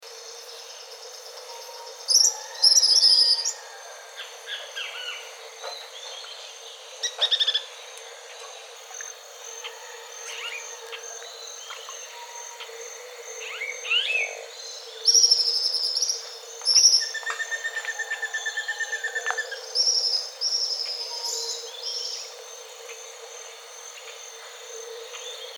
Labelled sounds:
Tropical Kingbird (Tyrannus melancholicus)
- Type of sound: call, song
- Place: Maraã, Amazonas, Brazil
- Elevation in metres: 50
- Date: 2014-05-22 07:30